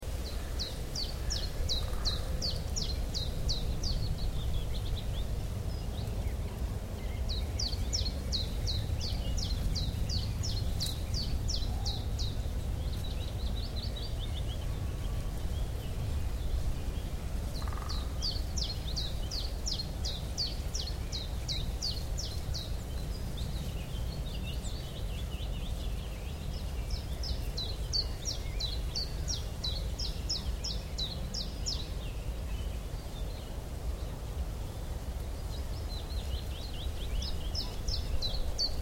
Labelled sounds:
Common Chiffchaff (Phylloscopus collybita)
- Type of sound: song
- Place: Joyeux, Ain, Auvergne-Rhône-Alpes, France
- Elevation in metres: 280
- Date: 2019-04-14 08:30